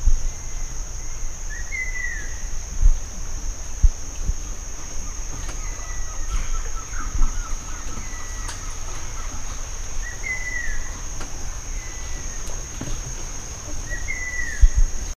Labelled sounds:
Cinnamon Attila (Attila cinnamomeus)
- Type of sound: call